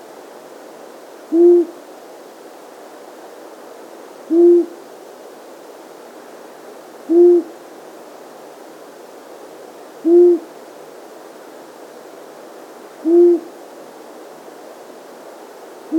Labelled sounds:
Long-eared Owl (Asio otus)
- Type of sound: song